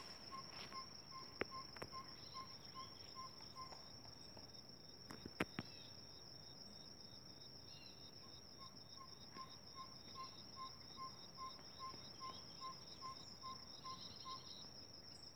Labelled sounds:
Ferruginous Pygmy Owl (Glaucidium brasilianum)
- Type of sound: song